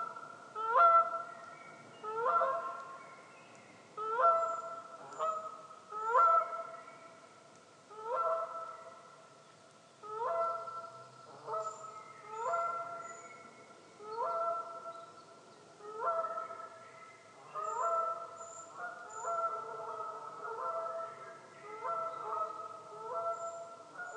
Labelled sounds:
Whooper Swan (Cygnus cygnus)
- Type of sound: call